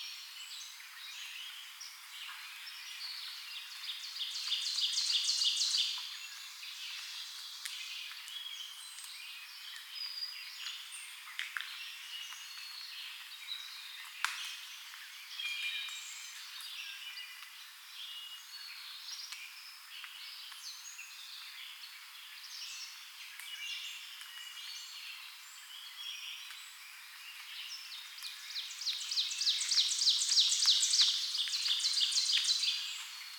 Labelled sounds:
Ovenbird (Seiurus aurocapilla)
- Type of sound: song